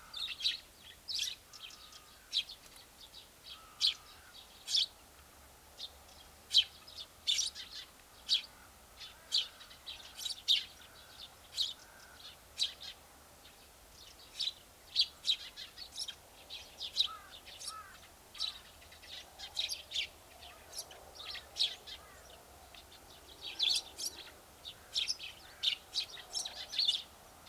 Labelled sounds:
Eurasian Tree Sparrow (Passer montanus)
- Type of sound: call